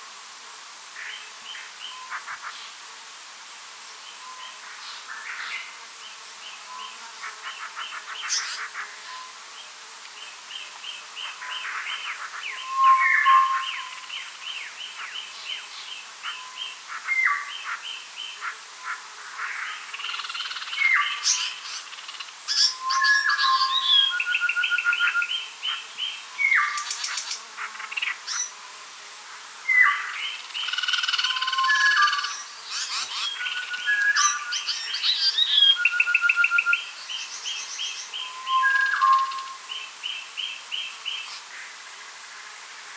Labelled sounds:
Blue-mantled Crested Flycatcher (Trochocercus cyanomelas)